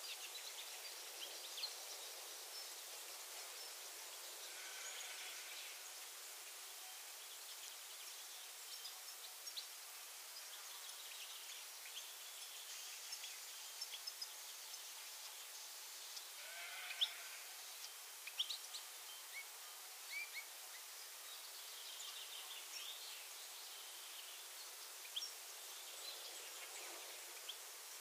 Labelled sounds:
European Goldfinch (Carduelis carduelis)